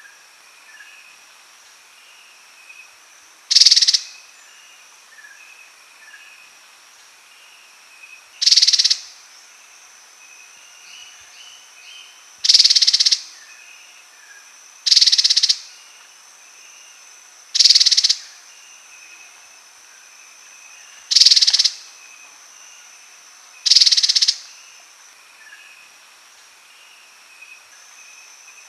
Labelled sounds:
Scalloped Antbird (Myrmoderus ruficauda)